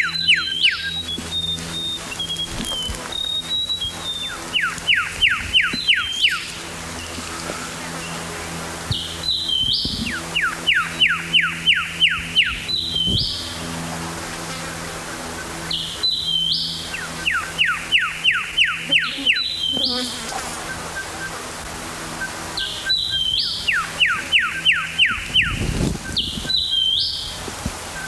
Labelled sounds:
Red-lored Whistler (Pachycephala rufogularis)
- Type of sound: song